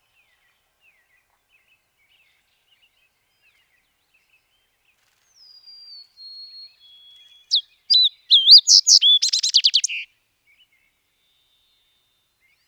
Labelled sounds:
Sooty Fox Sparrow (Passerella unalaschcensis)
- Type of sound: song